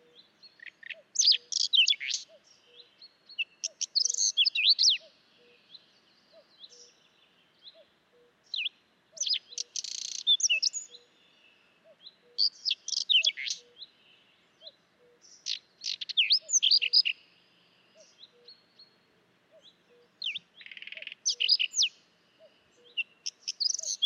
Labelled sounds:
Whinchat (Saxicola rubetra)
- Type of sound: song